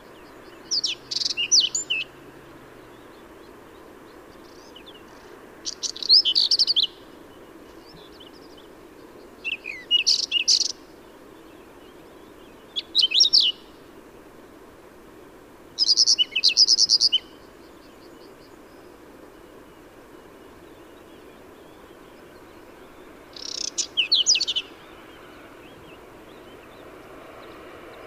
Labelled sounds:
Whinchat (Saxicola rubetra)
- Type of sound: song